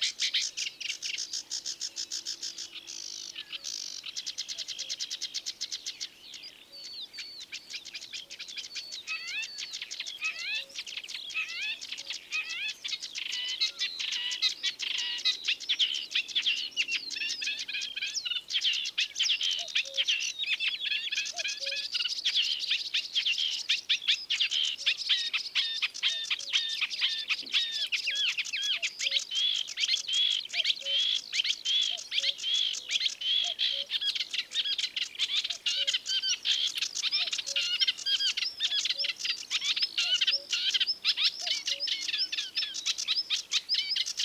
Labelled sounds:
Eurasian Reed Warbler (Acrocephalus scirpaceus)
- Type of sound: song